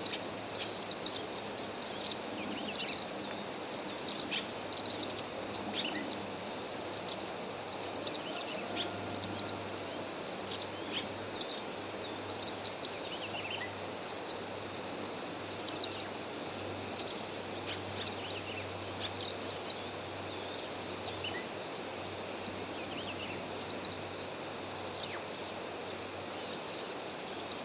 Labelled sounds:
Spectacled Parrotlet (Forpus conspicillatus)